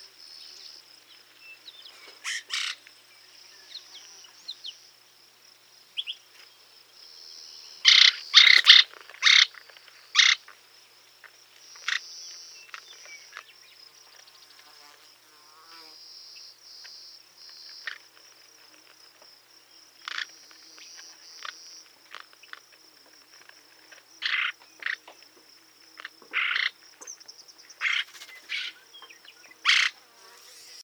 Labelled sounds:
American Cliff Swallow (Petrochelidon pyrrhonota)
- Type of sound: call